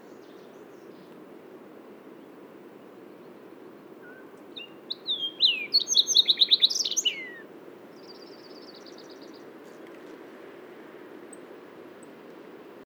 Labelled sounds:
Thick-billed Fox Sparrow (Passerella megarhyncha)
- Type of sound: song